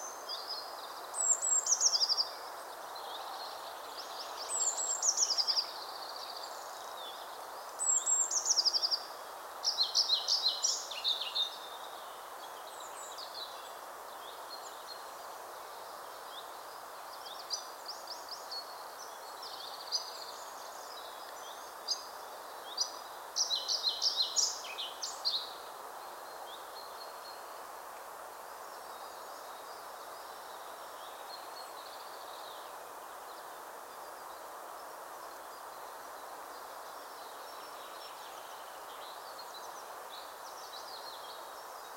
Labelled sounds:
European Pied Flycatcher (Ficedula hypoleuca)
- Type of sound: song